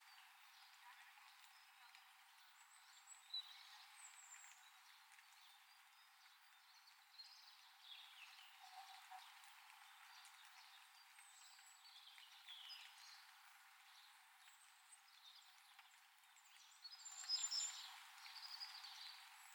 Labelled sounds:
European Robin (Erithacus rubecula)
- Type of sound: song
- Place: Bobingen / Schwettinger -in Bayern, Germany
- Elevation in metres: 516
- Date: 2021-02-19
- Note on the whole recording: "wintersong? - at stopping rain...now" -- ...recorded ....inside in my attic apartment in"Kursana Haus Elias" ...recorded direction west garden; a very small longer tree margin is there in 28 m distance. - - ... and?? ... [recorded infront of 'neighboring garden' at north side of our garden. (is one of the main habitat of all birds around Kursana)]. ... batch of some files from: 18. + 19.02.2021 ... with no exact day time settings date/time now: Friday 19.02.21--xx,xx-xx,xx a' clock MEZ . ....place: (( KUSAdomizyRoo-home-SESSI-0w10 )) . here: .. at less 2 birds with probably 'wintersong' ...perhaps the birds feel pain here, couse the rain?? .. all my 'attic apartment' recordings of 2020/21 see here . ... no bird seen